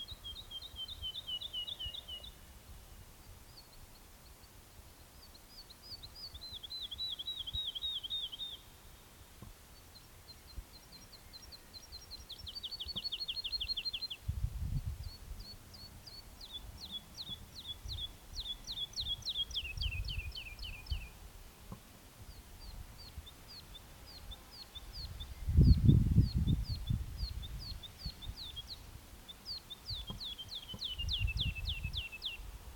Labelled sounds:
Woodlark (Lullula arborea)
- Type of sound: song